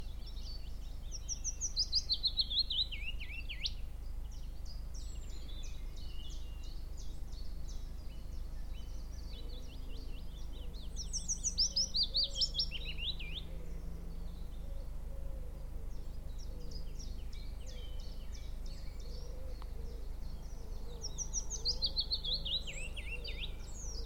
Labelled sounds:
Willow Warbler (Phylloscopus trochilus)
- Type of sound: song
- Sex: male
- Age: adult
- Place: Great Britain (near Harwood Dale), North Yorkshire, England, United Kingdom
- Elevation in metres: 220
- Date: 2021-04-17 08:30